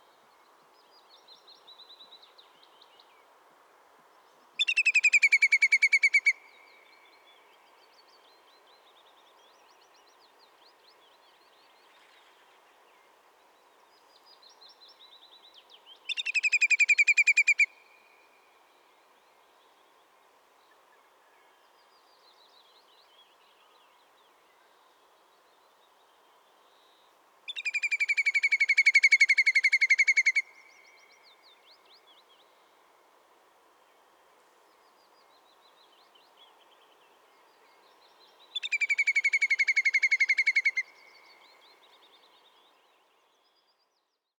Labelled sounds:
Eurasian Whimbrel (Numenius phaeopus)